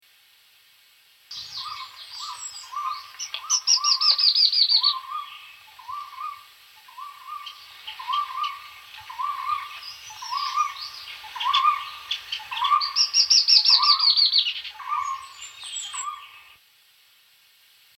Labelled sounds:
Black-crowned Fulvetta (Schoeniparus klossi)
- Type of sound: song
- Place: Mount Lang Bian, Vietnam
- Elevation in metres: 2500